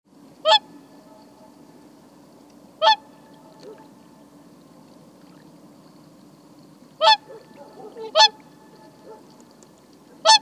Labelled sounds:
Whooper Swan (Cygnus cygnus)
- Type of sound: alarm call
- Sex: female, male
- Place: Gmina Zatory (near Burlaki), pułtuski, mazowieckie, Poland
- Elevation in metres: 70
- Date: 2014-02-22 16:40